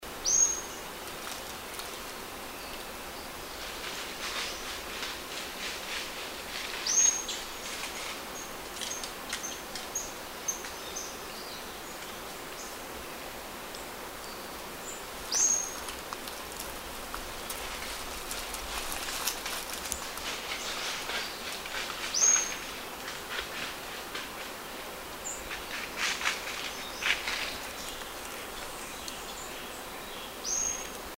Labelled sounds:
Yellowish Flycatcher (Empidonax flavescens)
- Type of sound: call
- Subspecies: salvini
- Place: Los Tarrales, Guatemala
- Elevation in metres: 1200
- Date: 2013-03-08 08:00
- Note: In open forest cover next to the trail at about 2100m